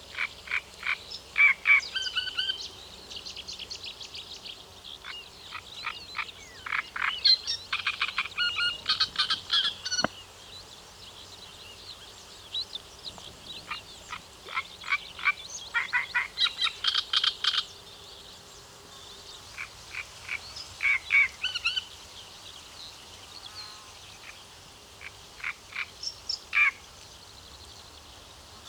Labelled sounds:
Great Reed Warbler (Acrocephalus arundinaceus)
- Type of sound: song